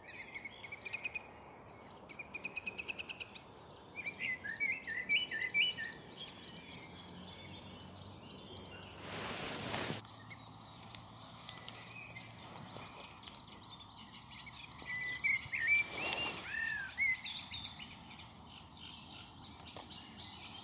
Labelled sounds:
Little Grebe (Tachybaptus ruficollis)
- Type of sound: begging call